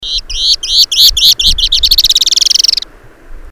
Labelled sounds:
Many-striped Canastero (Asthenes flammulata)
- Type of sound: song
- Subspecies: taczanowskii
- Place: km 12, 8 after fork to Acobamba, Huancayo, Peru
- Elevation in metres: 4128
- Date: 2007-05-23 13:00